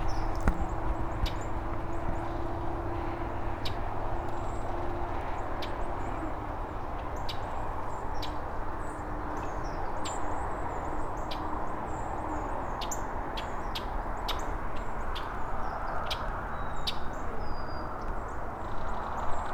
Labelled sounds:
Rusty Blackbird (Euphagus carolinus)
- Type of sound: call
- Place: 9 (near Homer), Claiborne Parish, Louisiana, United States
- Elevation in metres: 100
- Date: 2013-12-17 07:30
- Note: One of 2 birds perched high in pecan at edge of farm pond. With Dr James Ingold